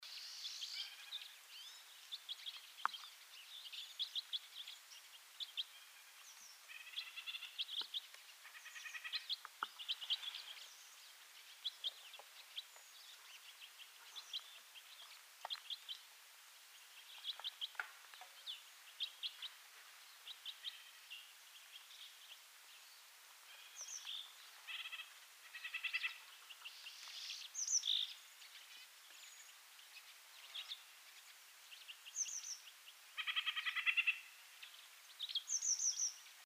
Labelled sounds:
Red Crossbill (Loxia curvirostra)
- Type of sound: flight call
- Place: Onion Saddle, Chiricahua Mountains, Cochise County, Arizona, United States
- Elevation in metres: 2200
- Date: 2017-10-18 08:39
- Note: excerpted from a White-breasted Nuthatch recording; ann in next cut; seen naked eye going over high up, not part of this feeding aggregation